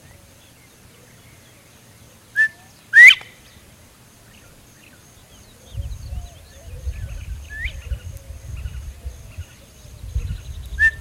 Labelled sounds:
Yucatan Bobwhite (Colinus nigrogularis)
- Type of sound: song